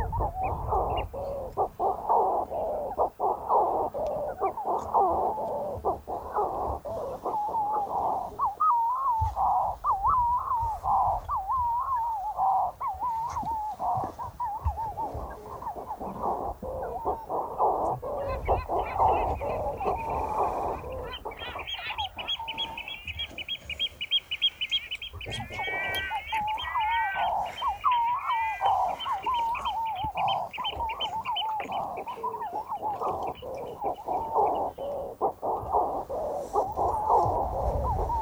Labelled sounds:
Manx Shearwater (Puffinus puffinus)
- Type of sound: Nest burrow calls